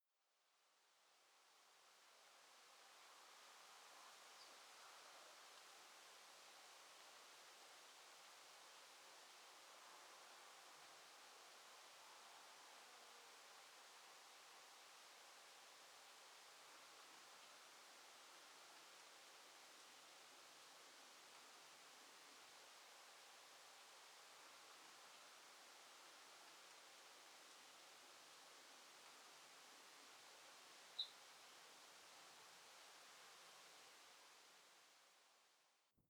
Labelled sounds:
Ortolan Bunting (Emberiza hortulana)
- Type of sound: flight call, nocturnal flight call
- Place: Arnhem, Arnhem, Gelderland, Netherlands
- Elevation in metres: 10
- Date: 2018-09-07 01:12
- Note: first call barely hearable (0:04), 2nd much (0:30) more closer.. bird is in flight